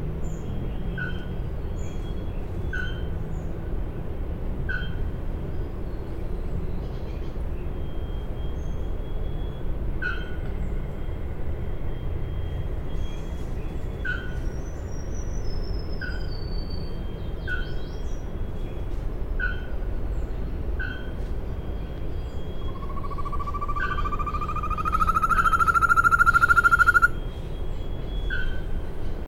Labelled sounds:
Rufous-tailed Antthrush (Chamaeza ruficauda)